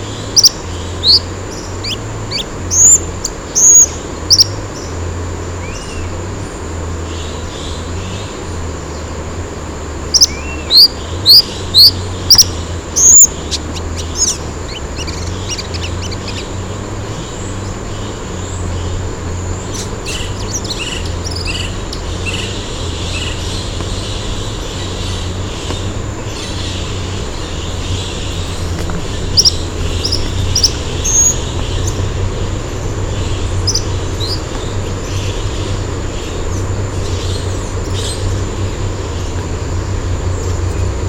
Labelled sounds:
Scaly-breasted Hummingbird (Phaeochroa cuvierii)
- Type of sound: song